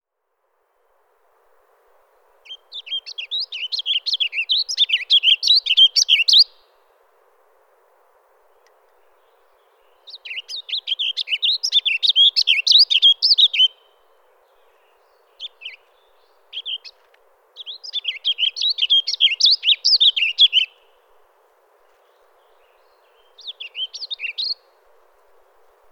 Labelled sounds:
Warbling Vireo (Vireo gilvus)
- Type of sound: song
- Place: Pacific Creek, Grand Teton NP, Wyoming, United States
- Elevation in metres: 2077
- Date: 2007-06-26 18:53